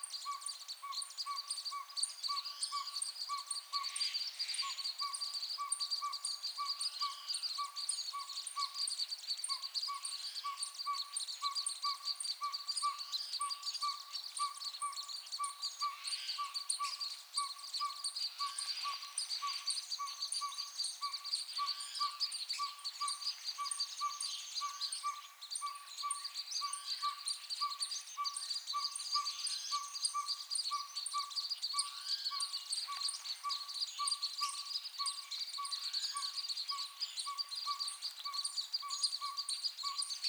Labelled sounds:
Mountain Pygmy Owl (Glaucidium gnoma)
- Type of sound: call